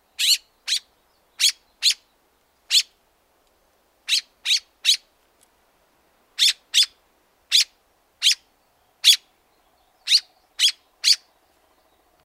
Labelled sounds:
Woodhouse's Scrub Jay (Aphelocoma woodhouseii)
- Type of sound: call